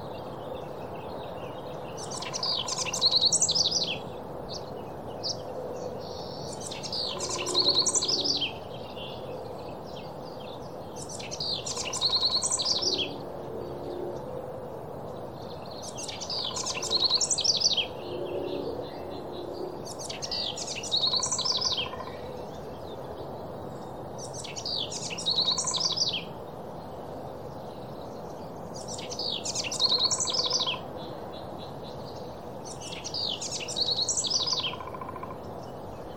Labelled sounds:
House Wren (Troglodytes aedon)
- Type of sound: song